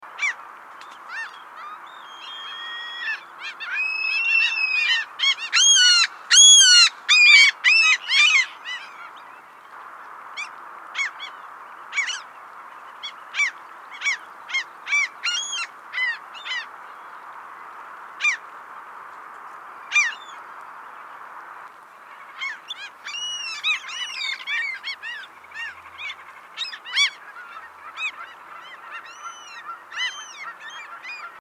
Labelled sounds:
Short-billed Gull (Larus brachyrhynchus)
- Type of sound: call
- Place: Westchester Lagoon, Anchorage, Anchorage, Alaska, United States
- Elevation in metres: 0
- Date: 2015-05-28 07:05